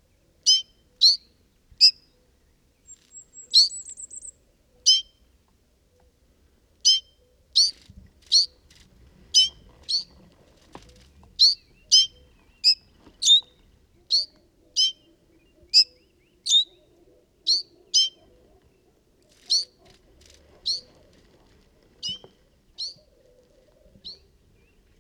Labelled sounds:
Citril Finch (Carduelis citrinella)
- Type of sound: call